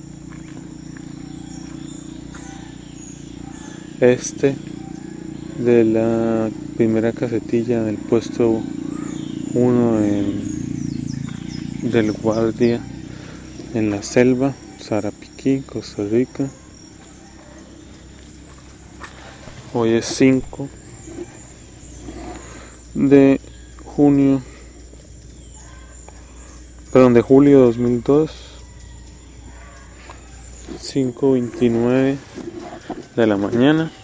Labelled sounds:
Rufous-tailed Hummingbird (Amazilia tzacatl)
- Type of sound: song